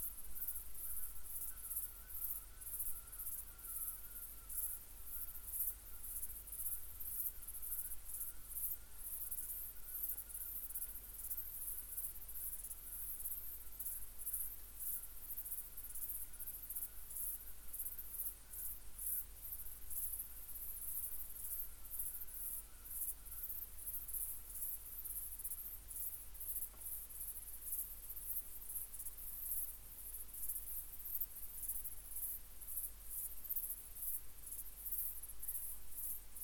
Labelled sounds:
Common Scoter (Melanitta nigra)
- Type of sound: nocturnal flight call